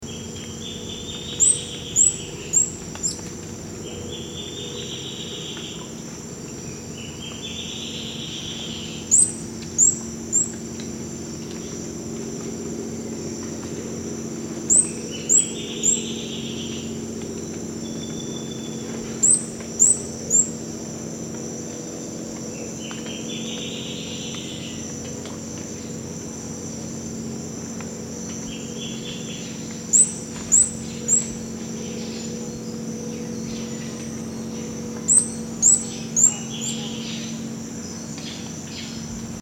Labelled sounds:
Golden-spangled Piculet (Picumnus exilis)
- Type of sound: song
- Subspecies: buffonii
- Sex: male
- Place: Itacoatiara, Itacoatiara, Amazonas, Brazil
- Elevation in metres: 20
- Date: 2019-06-05 07:00